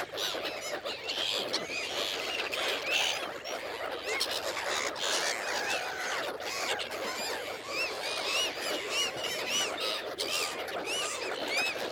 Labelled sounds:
Black-headed Gull (Chroicocephalus ridibundus)
- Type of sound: call